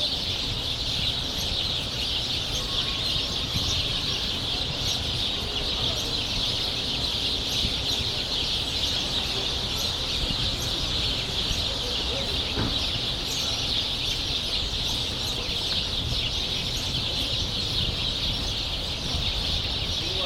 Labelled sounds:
House Sparrow (Passer domesticus)
- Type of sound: call